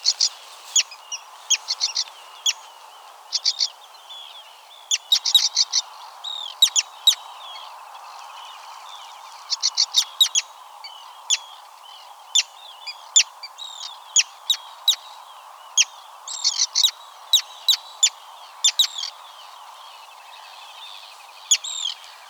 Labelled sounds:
Arctic Tern (Sterna paradisaea)
- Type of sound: begging call
- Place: Skagafjörður, Northwestern Region, Iceland
- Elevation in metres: 10
- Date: 2018-07-26 10:00